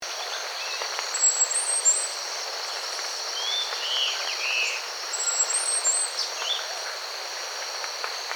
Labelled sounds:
White-bellied Dacnis (Dacnis albiventris)
- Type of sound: song
- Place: Yasuní Research Station, Parque Nacional Yasuní, Orellana, Ecuador
- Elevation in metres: 280
- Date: 2008-01-06 08:22
- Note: spontaneous song from a male singing from the canopy, and well seen from the canopy tower